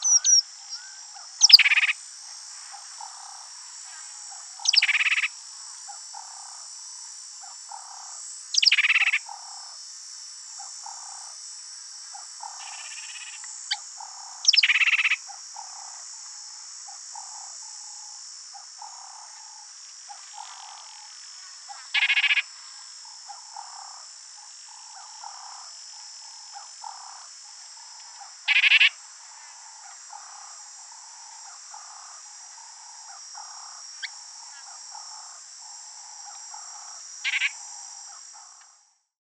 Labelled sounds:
Ashy Tit (Melaniparus cinerascens)
- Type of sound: call, song
- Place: Omaruru area east, Namibia
- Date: 2016-11-11 11:00